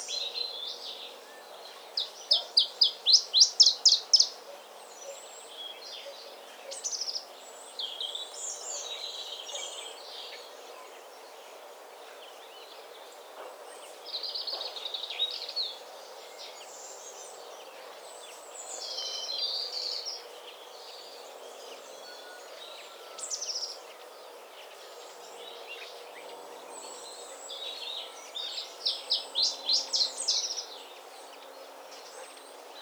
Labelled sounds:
Iberian Chiffchaff (Phylloscopus ibericus)
- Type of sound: song
- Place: Ervedal, Avis, Portalegre, Portugal
- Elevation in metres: 200
- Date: 2024-02-01 09:30